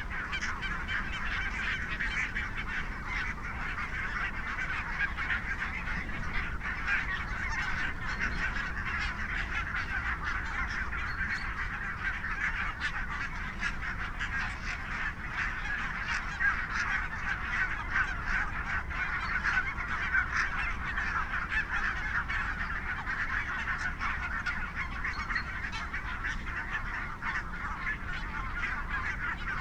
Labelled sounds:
Barnacle Goose (Branta leucopsis)